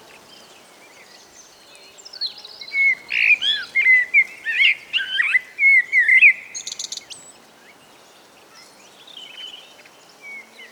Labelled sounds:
Common Blackbird (Turdus merula)
- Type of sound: song